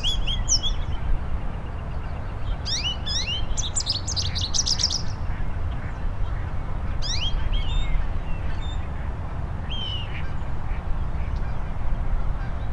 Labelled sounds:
American Goldfinch (Spinus tristis)
- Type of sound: song